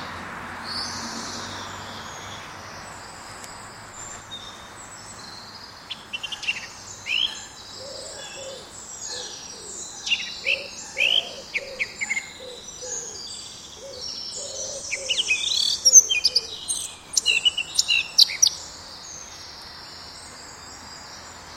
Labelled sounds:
Eurasian Blackcap (Sylvia atricapilla)
- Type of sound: song